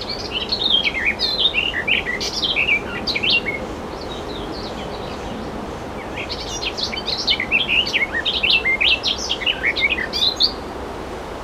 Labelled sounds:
Garden Warbler (Sylvia borin)
- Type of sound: song